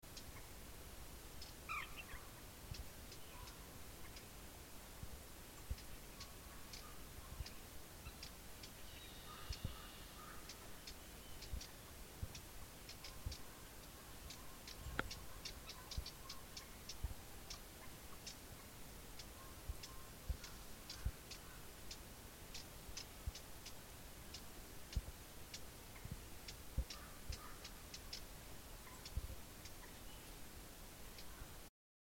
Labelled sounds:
Smoky Warbler (Phylloscopus fuligiventer)
- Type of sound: call
- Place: Dehradun, Dehradun, Uttarakhand, India
- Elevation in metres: 600
- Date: 2013-01-10 11:30